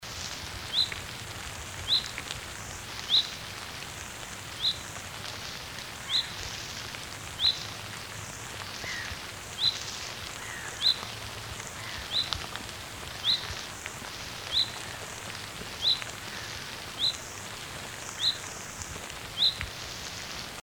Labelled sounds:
Common Chaffinch (Fringilla coelebs)
- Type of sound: call
- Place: Gurre Sø, Denmark
- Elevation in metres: 10
- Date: 1986-05-10
- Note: Locality may be Hennetved. Tape ref. A_53-69